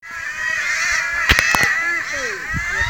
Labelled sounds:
Cuban Palm Crow (Corvus minutus)
- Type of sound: call
- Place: Najasa, Camagüey, Cuba
- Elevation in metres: 110
- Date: 2018-10-24 09:14